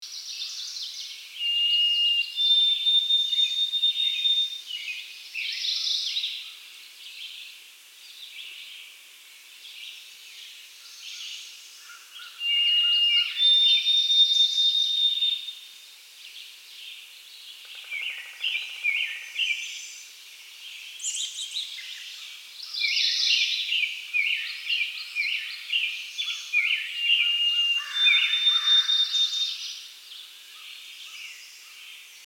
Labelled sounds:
White-throated Sparrow (Zonotrichia albicollis)
- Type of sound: song
- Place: North Shore, Madeline Island, Ashland, Wisconsin, United States
- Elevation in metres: 200
- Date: 2013-06-23 05:46
- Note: Singing from woods along gravel road. Foggy and cool. Recorded with homemade parabolic reflector and Olympus LS-10S